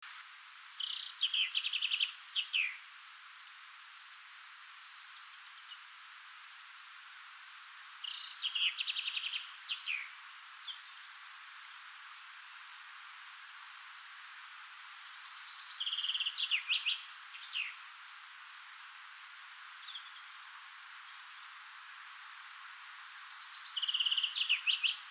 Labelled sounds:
Common Chaffinch (Fringilla coelebs)
- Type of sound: song
- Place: Siebentischwald, Augsburg, Bavarian Swabia, Bavaria -weLAGERÄ-kl.tan2, Germany
- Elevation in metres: 500
- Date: 2016-05-08 18:00